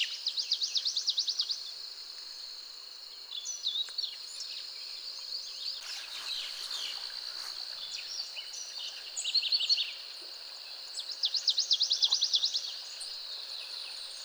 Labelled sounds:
Hooded Yellowthroat (Geothlypis nelsoni)
- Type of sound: song